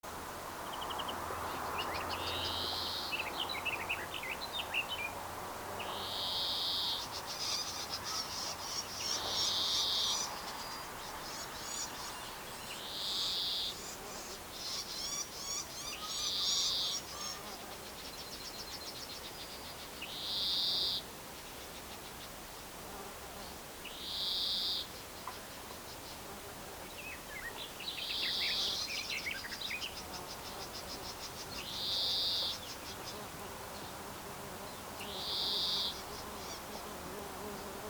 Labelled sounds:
European Greenfinch (Chloris chloris)
- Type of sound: call-song
- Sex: male
- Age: adult
- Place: Sin'yaly, Cheboksarskiy Rayon, Chuvashia Republic, Russian Federation
- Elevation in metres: 140
- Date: 2023-06-23 15:00